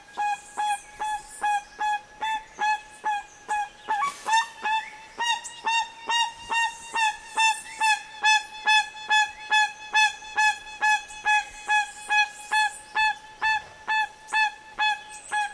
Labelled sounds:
Crested Guan (Penelope purpurascens)
- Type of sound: alarm call